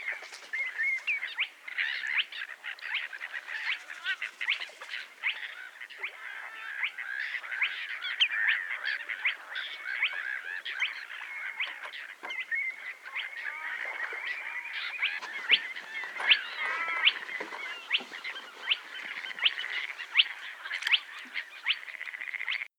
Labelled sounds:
Spotted Crake (Porzana porzana)
- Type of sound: song